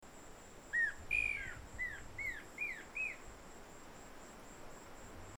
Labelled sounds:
Riparian Antbird (Cercomacroides fuscicauda)
- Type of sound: Duet
- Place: Fitzcarrald, Manú Province, Madre de Dios, Peru
- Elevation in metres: 320
- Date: 2017-10-27 09:00